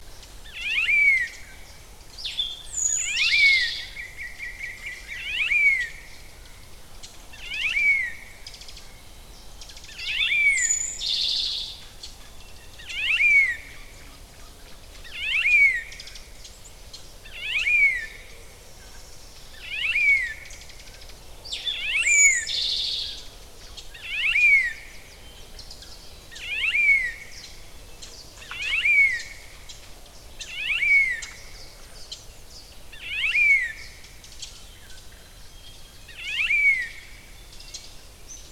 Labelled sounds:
Chestnut-sided Shrike-Vireo (Vireolanius melitophrys)
- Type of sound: song
- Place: Floripondio road, Volcan de Nieve, Jalisco, Mexico
- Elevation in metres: 2400
- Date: 2002-03-25 07:30
- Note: ID certainty 100%. (Archiv. tape 141 side A track 29 seq. B)